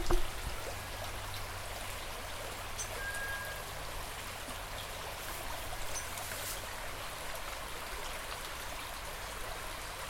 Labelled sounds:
Cinereous Tinamou (Crypturellus cinereus)
- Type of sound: song
- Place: Villavicencio, Meta, Colombia
- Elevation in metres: 480
- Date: 2016-10-17 05:30
- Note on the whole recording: Heard on riparian vegetation near a small creek. Recording distance was 5 meters